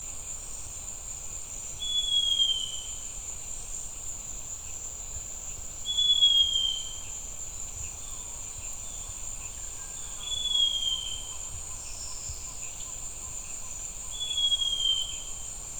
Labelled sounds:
Collared Gnatwren (Microbates collaris)
- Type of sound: song
- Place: Iracema falls, Presidente Figueiredo, Amazonas, Brazil
- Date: 2006-07-25 16:00
- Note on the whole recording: ID certainty 100%. (Archiv. tape 394 side A track 26 seq. D)